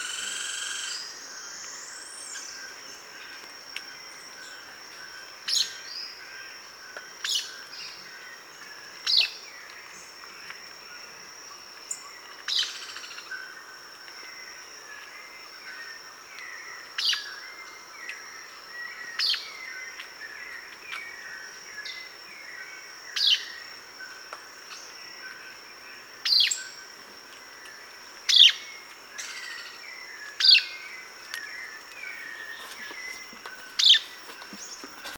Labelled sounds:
Black-capped Foliage-gleaner (Philydor atricapillus)
- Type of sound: call